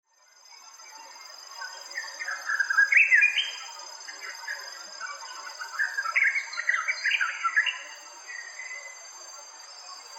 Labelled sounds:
Little Greenbul (Eurillas virens)
- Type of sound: song
- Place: The Neck, Bwindi NP, Kinkiizi, Kanungu, Western Region, Uganda
- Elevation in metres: 1500
- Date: 2015-02-28 15:15